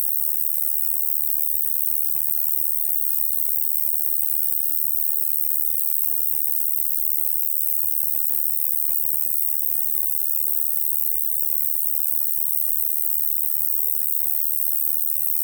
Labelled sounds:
Roesel’s Bush-cricket (Roeseliana roeselii)
- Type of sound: calling song